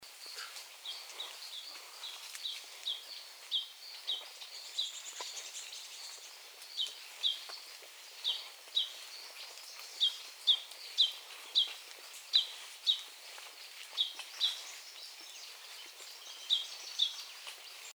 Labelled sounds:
Malagasy Green Sunbird (Cinnyris notatus)
- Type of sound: call?
- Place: Vohiparara trail, Ranomafana NP, Fianarantsoa Prov., Madagascar
- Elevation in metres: 1300
- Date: 2008-11-20 07:00
- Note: Repetative calls. Natural